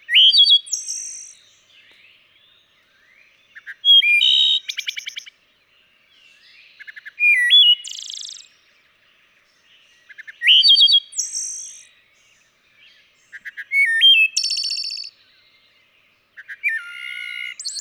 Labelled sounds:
Wood Thrush (Hylocichla mustelina)
- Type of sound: dawn song